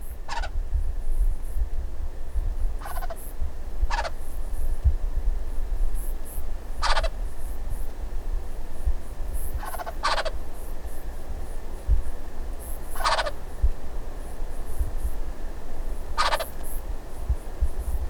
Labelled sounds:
Western Screech Owl (Megascops kennicottii)
- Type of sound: begging call
- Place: Buckhorn Campground, San Gabriel Mountains, Los Angeles County, California, United States
- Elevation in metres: 2000
- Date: 2013-08-06 23:00
- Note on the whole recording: Fledgling begging calls by two young western screech owls. They were calling naturally; I didn't use any playback. Same birds as in XC144547. The birds were calling from a tree along the top of a road cut on the Angeles Crest Highway close to Buckhorn Campground. Trees in the area: white fir, sugar pine, ponderosa pine, Jeffrey pine, live oaks, and incense cedars. Photos. Recording equipment: Marantz PMD670 equipped with a Sennheiser ME67 shotgun microphone. Modifications to the file: The file was nearly 3 minutes long, so I cropped it to a duration of about 1 minute. I didn't make any other changes. Some insects are also audible at high frequencies